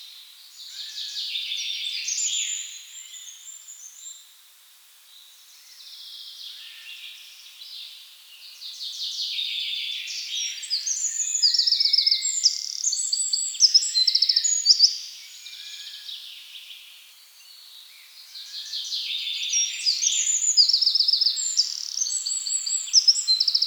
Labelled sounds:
Eurasian Wren (Troglodytes troglodytes)
- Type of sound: song